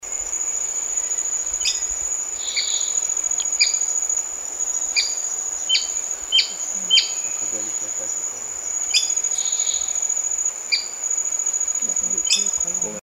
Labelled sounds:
Ochre-bellied Flycatcher (Mionectes oleagineus)
- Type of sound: song
- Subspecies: assimilis
- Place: Bosque del Rio Tigre Lodge, Osa Peninsula, Costa Rica
- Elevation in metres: 130
- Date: 2014-01-21 10:30